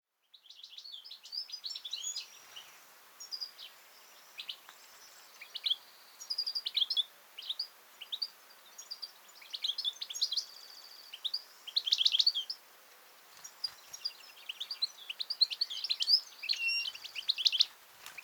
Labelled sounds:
European Goldfinch (Carduelis carduelis)
- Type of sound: call, flight call, song
- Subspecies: parva
- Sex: female, male
- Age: adult
- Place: Valle del Guadiato (near Villaviciosa de Córdoba), Córdoba, Andalucía, Spain
- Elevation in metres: 320
- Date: 2022-05-26
- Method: in the hand